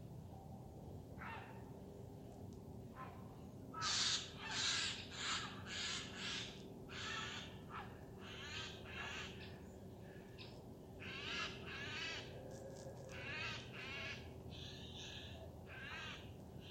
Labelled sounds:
Eurasian Jay (Garrulus glandarius)